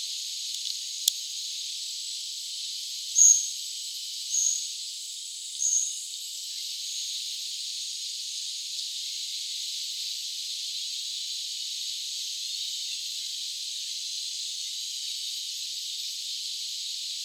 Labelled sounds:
Blue-eared Kingfisher (Alcedo meninting)